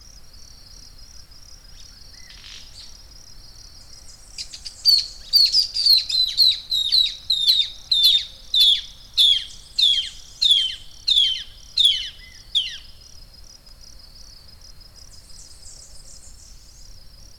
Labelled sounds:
Orange-eyed Thornbird (Phacellodomus erythrophthalmus)
- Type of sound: duet
- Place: Angra dos Reis, Rio de Janeiro, Brazil
- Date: 2004-07-26 08:00
- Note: ID certainty 100%. (Archiv. tape 324 side B track 14 seq. A)